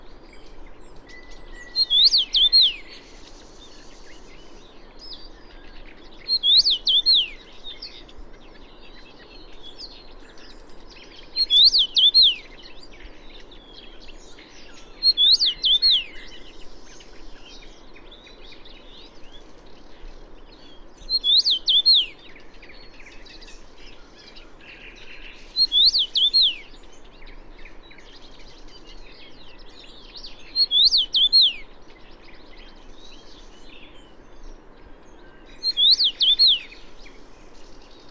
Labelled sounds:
Common Rosefinch (Carpodacus erythrinus)
- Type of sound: song
- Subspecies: erythrinus
- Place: Wostok, Kazakhstan
- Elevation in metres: 700
- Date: 2011-05-16 04:54